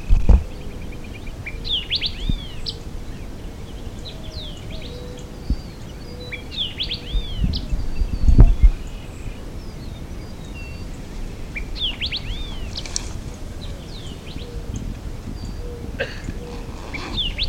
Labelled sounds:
White-eyed Vireo (Vireo griseus)
- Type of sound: song